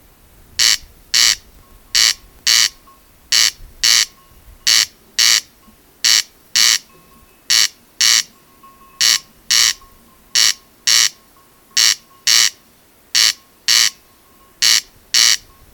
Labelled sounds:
Corn Crake (Crex crex)
- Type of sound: song